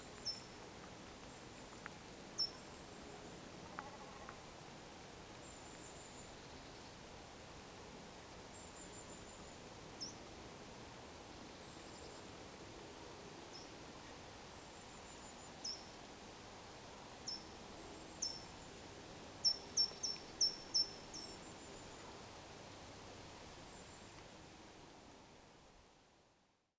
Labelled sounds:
Short-toed Treecreeper (Certhia brachydactyla)
- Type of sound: call, flight call
- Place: Naturpark Stromberg-Heuchelberg, Baden-Württemberg, Germany
- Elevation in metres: 340
- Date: 2016-12-10 15:10
- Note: Finally taking off. Deciduous forest